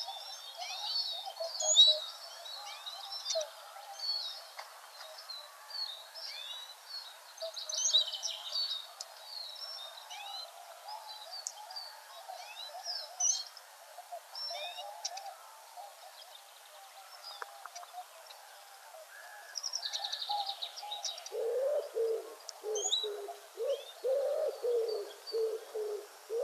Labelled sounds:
Eurasian Siskin (Spinus spinus)